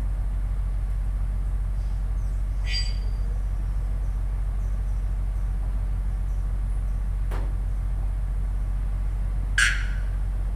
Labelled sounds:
Three-wattled Bellbird (Procnias tricarunculatus)
- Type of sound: song